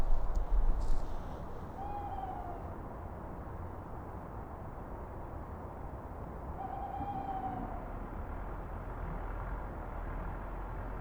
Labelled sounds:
Tawny Owl (Strix aluco)
- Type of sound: call
- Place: Bernwood Forest -- Carpark, Buckinghamshire, UK, United Kingdom
- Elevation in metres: 90
- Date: 2022-11-14 16:47